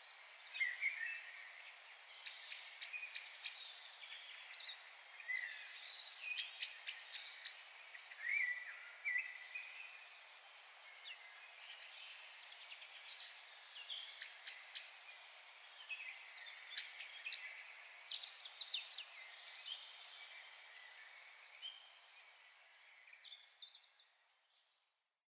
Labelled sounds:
Song Thrush (Turdus philomelos)